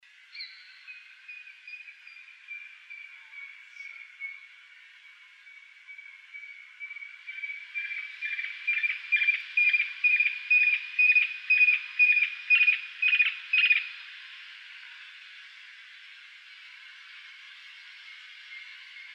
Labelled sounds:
Eared Quetzal (Euptilotis neoxenus)
- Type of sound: song
- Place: Cerro Cinco Millas, near Madera, Chihuahua, Mexico
- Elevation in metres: 2300
- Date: 2013-08-10 07:58